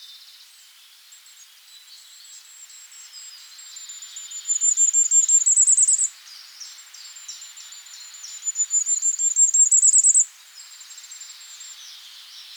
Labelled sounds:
Common Firecrest (Regulus ignicapilla)
- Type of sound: song